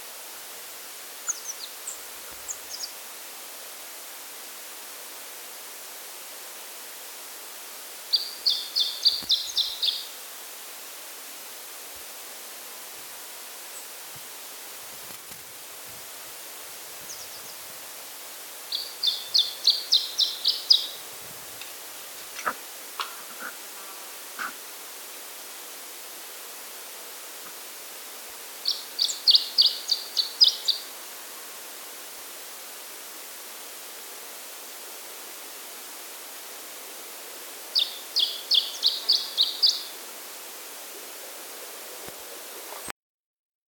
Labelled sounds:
Canary Islands Chiffchaff (Phylloscopus canariensis)
- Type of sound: song